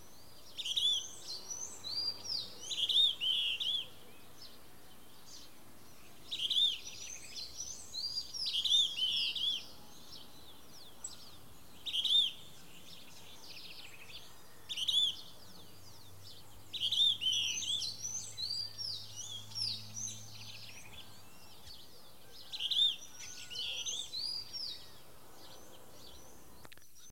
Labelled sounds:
Yellow-bellied Elaenia (Elaenia flavogaster)
- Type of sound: dawn song